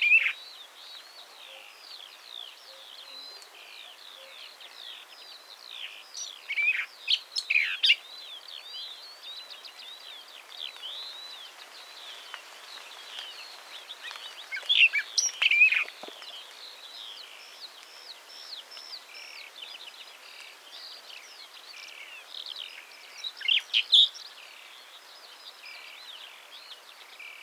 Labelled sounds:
Barred Warbler (Curruca nisoria)
- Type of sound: song